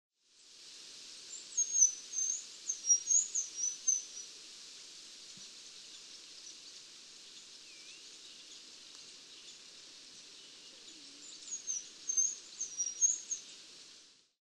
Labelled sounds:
African Spotted Creeper (Salpornis salvadori)
- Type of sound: song
- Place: Escarpment road, Northern Province, Zambia
- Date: 2016-09-15 09:00